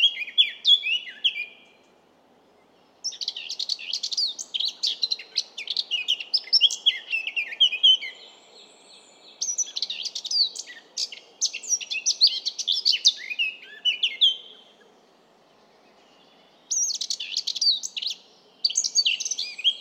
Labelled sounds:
Eurasian Blackcap (Sylvia atricapilla)
- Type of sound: song